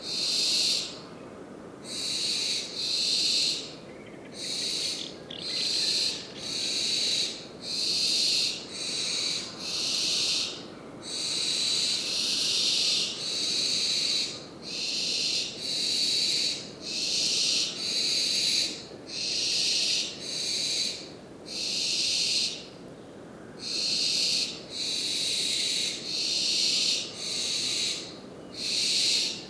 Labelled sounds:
Western Barn Owl (Tyto alba)